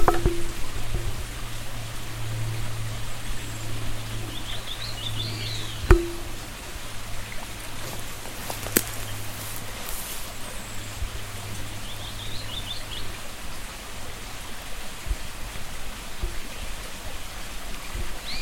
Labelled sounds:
Brown-capped Vireo (Vireo leucophrys)
- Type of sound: song
- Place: San Andrés de Cuerquía, Antioquia, Colombia
- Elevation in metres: 2600
- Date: 2016-04-20 07:00
- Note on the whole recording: One male singing at canopy of montane forest in forest edge. Recording distance was 10 meters. The cut was amplified ( 4 db)